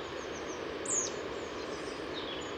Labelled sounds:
Marsh Tit (Poecile palustris)
- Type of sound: call
- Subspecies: dresseri
- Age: adult
- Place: Newcastleton, Scottish Borders, Scotland, United Kingdom
- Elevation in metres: 100
- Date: 2024-03-04 10:00
- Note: Single high-pitched call of an individual from a resident pair